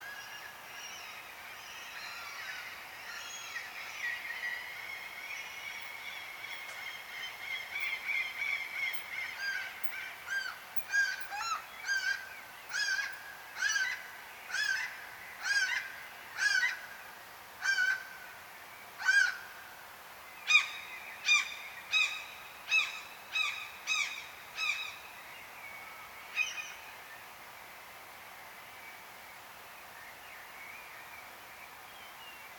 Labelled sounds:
Common Gull (Larus canus)
- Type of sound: call, flight call
- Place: Nyköping, Nyköping Municipality, Södermanlands län, Sweden
- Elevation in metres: 10
- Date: 2023-06-27